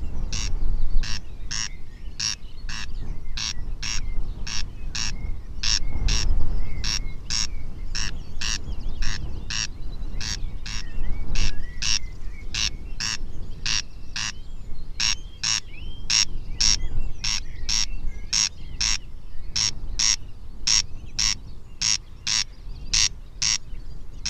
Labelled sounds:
Corn Crake (Crex crex)
- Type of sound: song